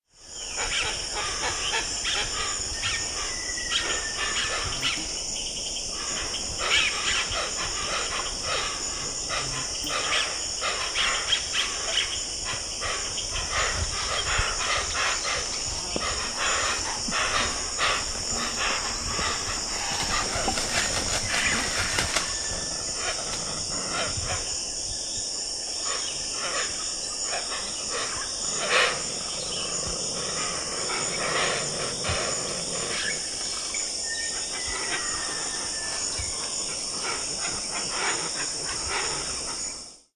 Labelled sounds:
Hoatzin (Opisthocomus hoazin)
- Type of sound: call
- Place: Manu Amazonia Lodge, Cuzco, Peru
- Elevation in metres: 200
- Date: 2009-07-21 16:30
- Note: ID certainty 100%. (Archiv. tape 542 side A track 135 seq. A)